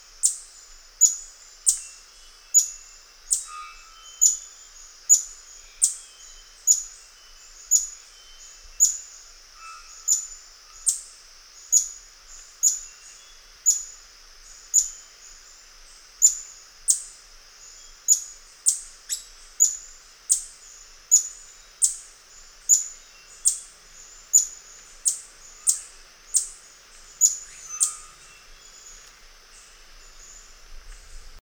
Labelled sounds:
Violet Sabrewing (Campylopterus hemileucurus)
- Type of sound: song